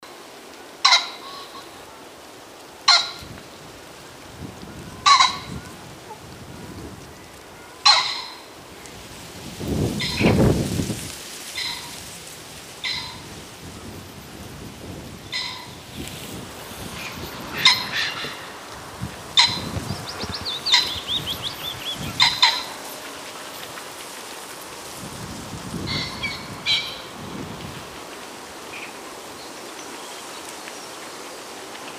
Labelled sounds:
Common Pheasant (Phasianus colchicus)
- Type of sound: call
- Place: Buytenpark, Zoetermeer, Netherlands
- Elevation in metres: 0
- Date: 2010-04-14 20:49